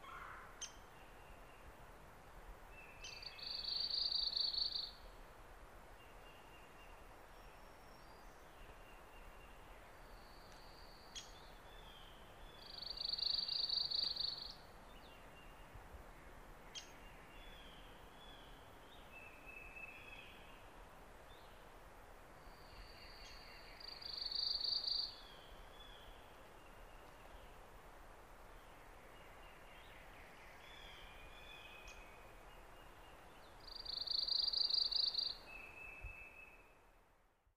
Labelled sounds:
Pine Warbler (Setophaga pinus)
- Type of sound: song